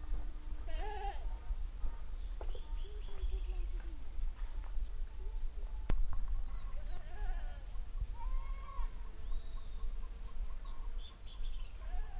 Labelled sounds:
Piura Chat-Tyrant (Ochthoeca piurae)
- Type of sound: call